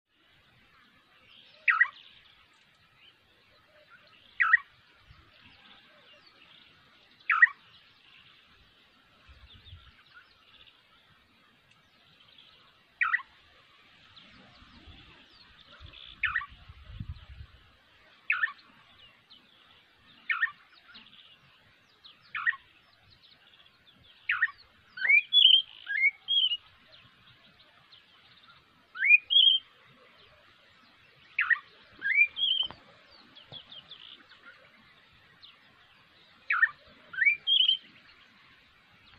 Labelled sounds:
Spotted Palm Thrush (Cichladusa guttata)
- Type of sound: song
- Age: adult
- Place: Kuku, Loitokitok, near kuku mix secondary school, Kenya
- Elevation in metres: 1500
- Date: 2021-01-06 11:46
- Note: bird in thick bush